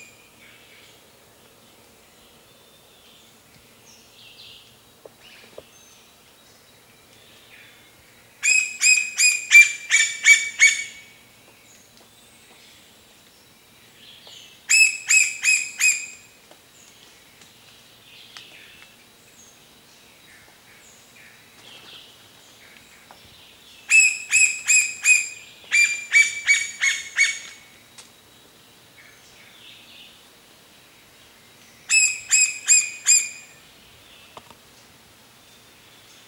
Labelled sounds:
Ochre-backed Woodpecker (Celeus ochraceus)
- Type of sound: song